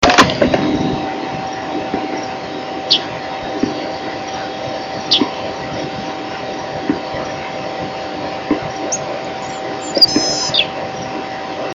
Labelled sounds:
White-browed Blackbird (Leistes superciliaris)
- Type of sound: call, song
- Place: Caçu, Goiás, Brazil
- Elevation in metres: 509
- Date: 2008-03-06 10:13